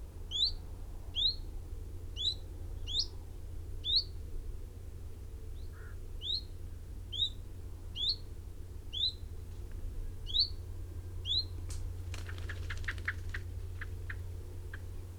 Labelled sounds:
Common Chiffchaff (Phylloscopus collybita)
- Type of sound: call